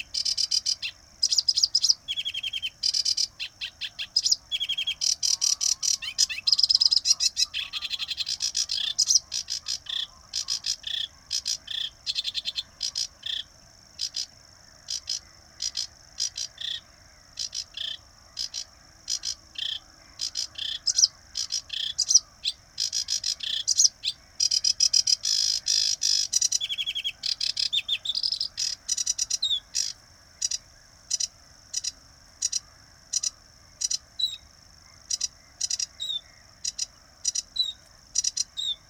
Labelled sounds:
Sedge Warbler (Acrocephalus schoenobaenus)
- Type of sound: song